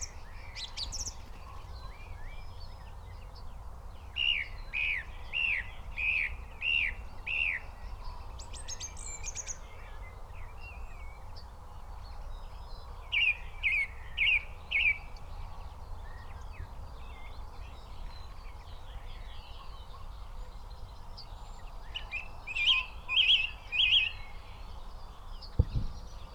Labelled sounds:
Song Thrush (Turdus philomelos)
- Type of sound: song